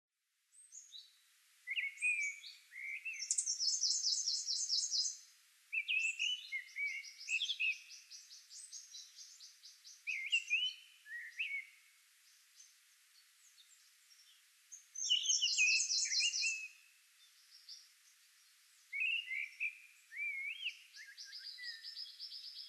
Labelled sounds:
Chinese Thrush (Turdus mupinensis)
- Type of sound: song
- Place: Laoyugou, Beijing, Beijing Shi, China
- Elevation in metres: 1100
- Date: 2019-07-14 07:00